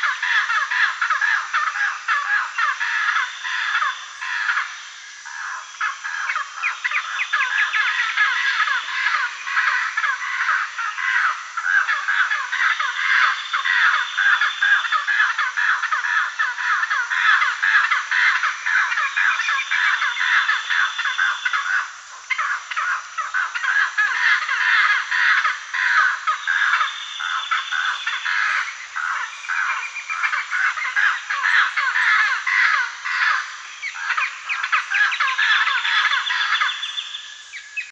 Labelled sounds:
Red-throated Caracara (Ibycter americanus)
- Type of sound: call